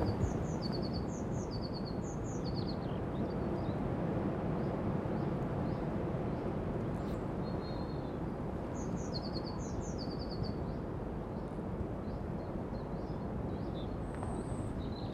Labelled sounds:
Common Chiffchaff (Phylloscopus collybita)
- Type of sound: call, song
- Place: Mykolaiv, Mykolaivs'kyi district, Lviv Oblast, Ukraine
- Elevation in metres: 280
- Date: 2023-04-18 15:30